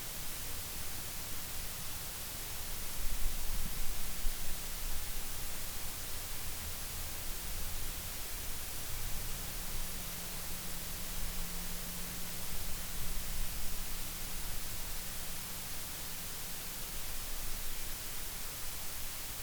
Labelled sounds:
Northern Cardinal (Cardinalis cardinalis)
- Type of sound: song